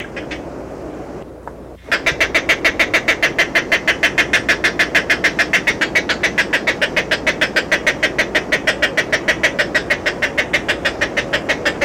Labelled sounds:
Henderson Crake (Zapornia atra)
- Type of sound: song
- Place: Henderson I., Pitcairn Group, UK, United Kingdom
- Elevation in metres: 20
- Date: 2012-02-21 10:30
- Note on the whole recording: after play back. bird seen